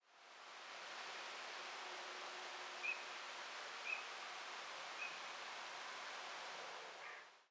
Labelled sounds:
Eurasian Teal (Anas crecca)
- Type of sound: nocturnal flight call
- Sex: male
- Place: Middelfart, Denmark
- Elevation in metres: 10
- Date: 2020-05-01 01:55